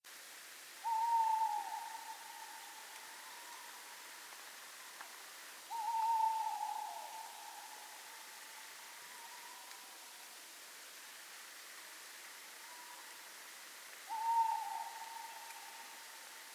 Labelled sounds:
Tawny Owl (Strix aluco)
- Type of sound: song
- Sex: male
- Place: Béruges, Vienne, Poitou-Charentes, France
- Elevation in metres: 130
- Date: 2013-04-24 21:00